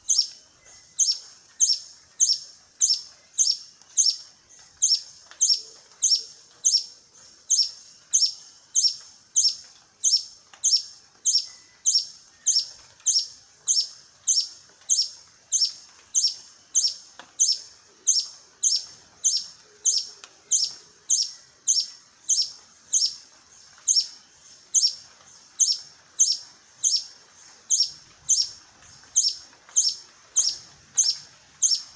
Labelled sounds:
Long-billed Hermit (Phaethornis longirostris)
- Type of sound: song
- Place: Pipeline Road, Soberania National Park, Panama
- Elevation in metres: 70
- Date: 2020-08-11 08:43
- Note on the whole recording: These are different hermits from the ones recorded in XC581989, XC581993, XC582001, and XC582008. Raindrops in the background